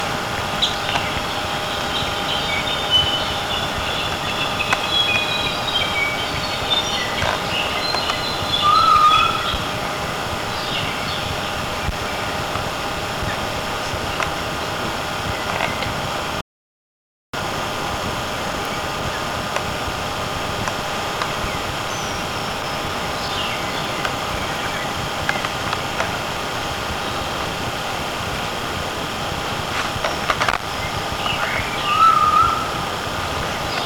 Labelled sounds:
Thicket Tinamou (Crypturellus cinnamomeus)
- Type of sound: Call
- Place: Tamaulipas, Rancho del Cielo, Mexico
- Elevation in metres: 1280
- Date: 1983-06-05
- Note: One human whistle between two calls